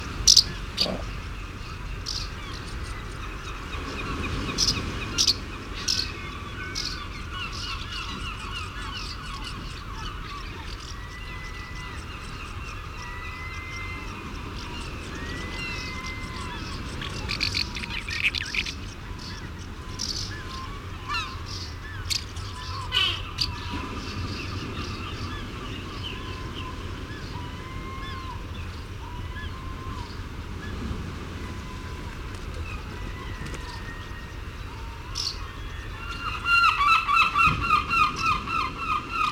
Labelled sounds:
Common House Martin (Delichon urbicum)
- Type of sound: alarm call, call, flight call, song
- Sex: female, male
- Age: juvenile
- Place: Staithes, Redcar and Cleveland, England, United Kingdom
- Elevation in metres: 10
- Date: 2003-08-03
- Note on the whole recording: House martin calls soundscape ... not filtered ... parabolic ... colony of nests underneath an overhanging cliff face ... all sorts of background noises